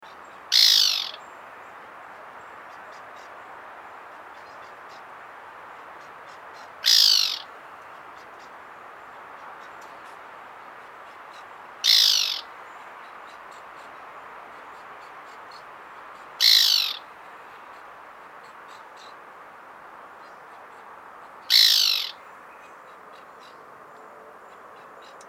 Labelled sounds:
Dusky Antbird (Cercomacroides tyrannina)
- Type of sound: call
- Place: Metrepolitano Park, Panama
- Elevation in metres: 40
- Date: 2016-12-27